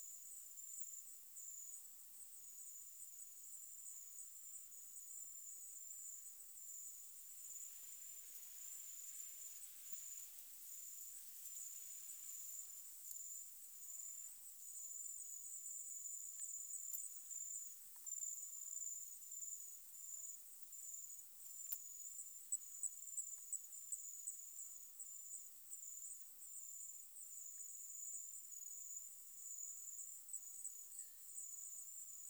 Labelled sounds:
Helicocercus triguttatus
- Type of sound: calling song